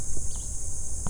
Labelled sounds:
Alder Flycatcher (Empidonax alnorum)
- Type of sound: call
- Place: 1 (near Elm Grove), Bossier Parish, Louisiana, United States
- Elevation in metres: 40
- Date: 2013-08-09 08:25
- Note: Same- after XC215909. Short example of "reeooee"